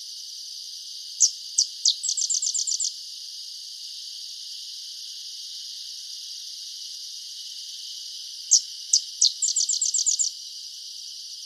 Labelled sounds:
Sedge Wren (Cistothorus stellaris)
- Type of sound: song